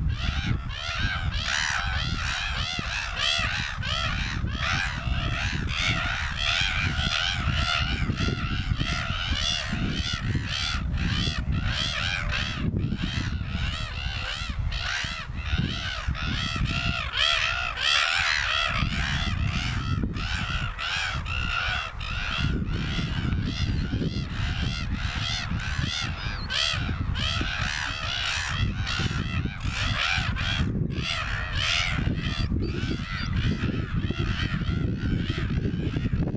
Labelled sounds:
Grey-headed Gull (Chroicocephalus cirrocephalus)
- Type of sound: call